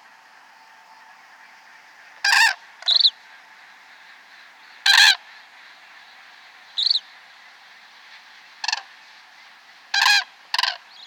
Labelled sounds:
Common Crane (Grus grus)
- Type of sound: nocturnal flight call